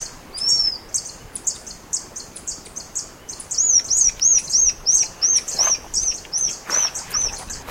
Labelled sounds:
White-fronted Tyrannulet (Phyllomyias zeledoni)
- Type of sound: song
- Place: Providencia Road, Cerro de la Muerte, San Jose, Costa Rica
- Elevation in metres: 2900
- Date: 2015-03-15 10:20